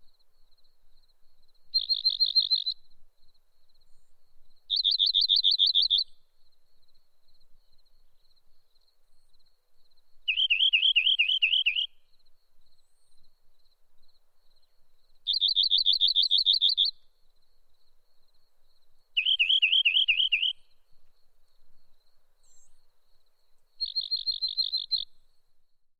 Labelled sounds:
Rock Wren (Salpinctes obsoletus)
- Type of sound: song